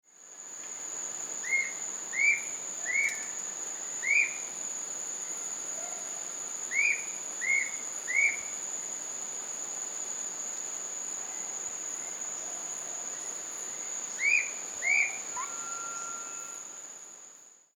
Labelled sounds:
White-fronted Manakin (Lepidothrix serena)
- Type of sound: song
- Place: Mont Itoupé, French Guiana
- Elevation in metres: 800
- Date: 2010-10-03